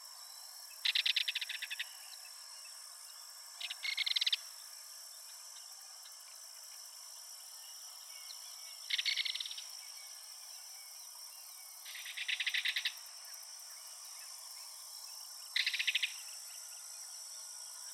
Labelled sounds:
Belted Kingfisher (Megaceryle alcyon)
- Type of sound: flight call